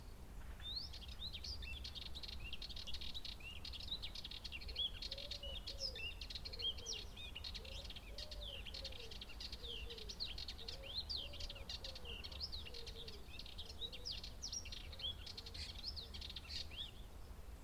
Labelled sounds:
Sardinian Warbler (Curruca melanocephala)
- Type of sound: song
- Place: Tarragonès (near Cambrils), Tarragona, Catalunya, Spain
- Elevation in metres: 30
- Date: 2020-06-24 09:00